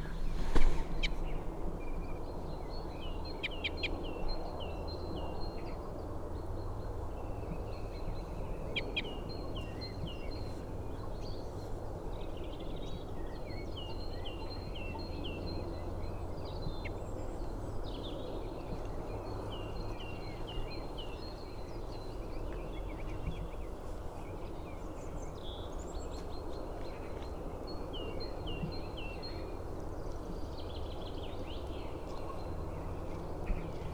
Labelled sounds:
Red Crossbill (Loxia curvirostra)
- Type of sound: call, flight call
- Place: Arrondissement de Gap (near Gap), Hautes-Alpes, Provence-Alpes-Côte d'Azur, France
- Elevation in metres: 1700
- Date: 2023-04-23 10:30